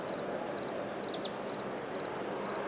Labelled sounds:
Wood Sandpiper (Tringa glareola)
- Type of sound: flight call, nocturnal flight call
- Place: Saint-Rambert-d'Albon, Drôme, Auvergne-Rhône-Alpes, France
- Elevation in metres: 160
- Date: 2020-04-26 03:20